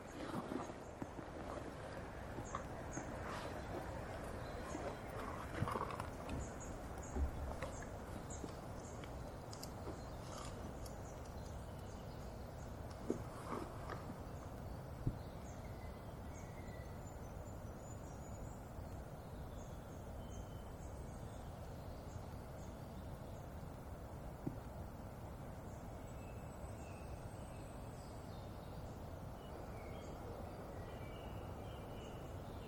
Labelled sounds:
Hawfinch (Coccothraustes coccothraustes)
- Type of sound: call
- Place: Region Hannover (near Uetze), Niedersachsen, Germany
- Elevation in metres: 70
- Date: 2021-05-22 14:35